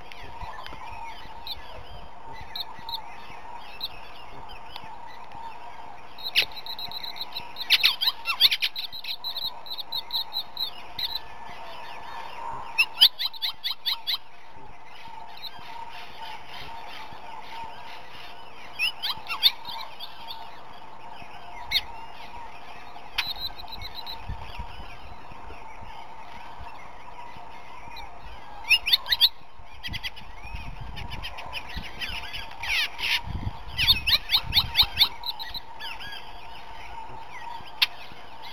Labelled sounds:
Carib Grackle (Quiscalus lugubris)
- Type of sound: aberrant, song
- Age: adult
- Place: Taratara, Venezuela
- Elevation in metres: 40
- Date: 2020-01-10 08:30